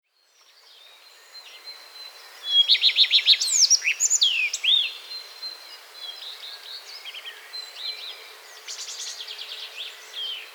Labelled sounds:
Common Redstart (Phoenicurus phoenicurus)
- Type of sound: song
- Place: Naturpark Stromberg-Heuchelberg, Baden-Württemberg, Germany
- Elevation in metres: 300
- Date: 2014-05-02
- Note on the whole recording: Noon. Same spot, and probably same bird as XC177173